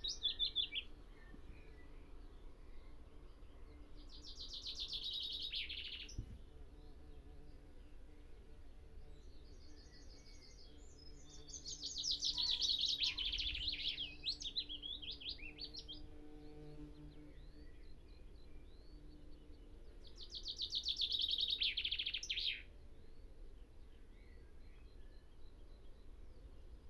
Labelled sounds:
Willow Warbler (Phylloscopus trochilus)
- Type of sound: song